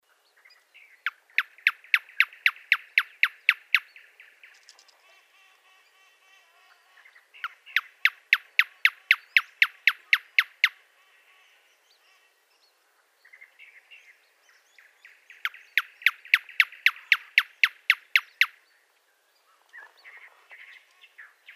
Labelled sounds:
Elegant Crescentchest (Melanopareia elegans)
- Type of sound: song
- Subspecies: paucalensis
- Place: Quebrada Frejolillo, Lambayeque, Peru
- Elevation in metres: 600
- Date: 2010-01-09 17:15